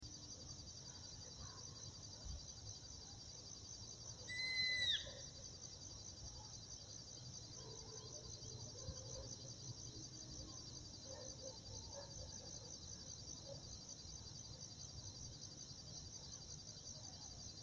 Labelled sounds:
Striped Owl (Asio clamator)
- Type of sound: song
- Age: adult
- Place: Colón, Departamento Colón, Entre Ríos, Argentina
- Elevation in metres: 10
- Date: 2019-09-30 21:00